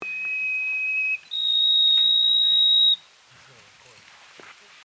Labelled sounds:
Paramo Seedeater (Catamenia homochroa)
- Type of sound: song
- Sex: male
- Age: adult
- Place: San Lorenzo Ridge, Santa Marta Mountains, Colombia
- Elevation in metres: 2600
- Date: 2019-10-19 06:30
- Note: About 10m away in elfin forest